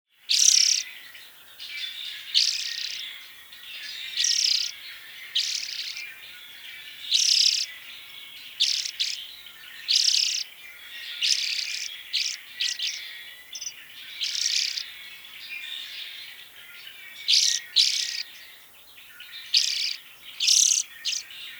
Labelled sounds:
Spotted Towhee (Pipilo maculatus)
- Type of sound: aberrant, call
- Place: Otay Lakes, San Diego Co., California, United States
- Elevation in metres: 140
- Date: 2022-01-16 06:59
- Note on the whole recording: odd call